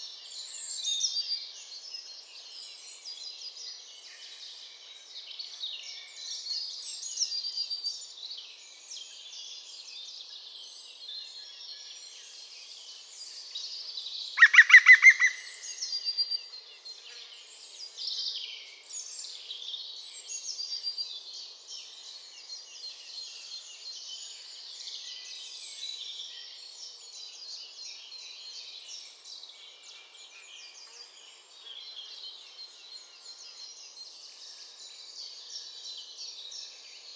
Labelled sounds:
European Green Woodpecker (Picus viridis)
- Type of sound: song